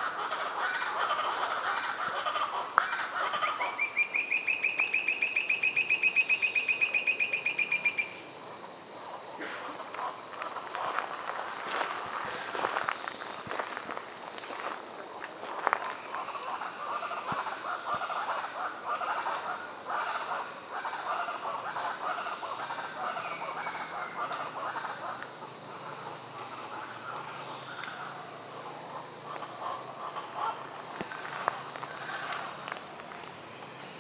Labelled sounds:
Speckled Chachalaca (Ortalis guttata)